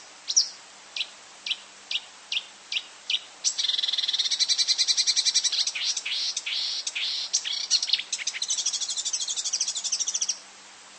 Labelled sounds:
Marsh Warbler (Acrocephalus palustris)
- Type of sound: song